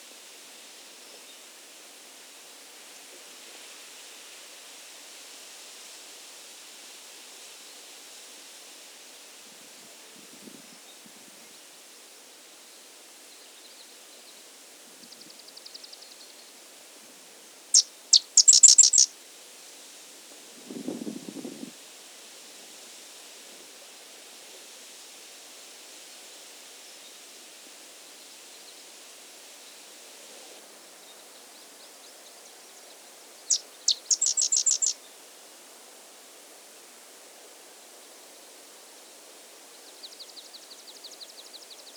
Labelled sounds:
Sedge Wren (Cistothorus stellaris)
- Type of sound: song